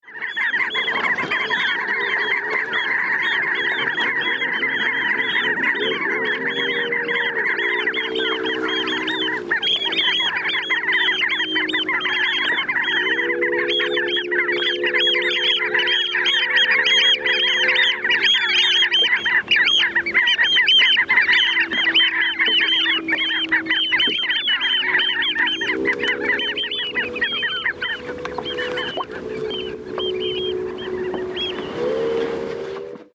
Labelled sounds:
Crab-plover (Dromas ardeola)
- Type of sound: call
- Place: Azini Khour beach, Sirik, Hormozgan Province, Iran
- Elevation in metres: 10
- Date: 2017-04-10 09:42
- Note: Call from a big flock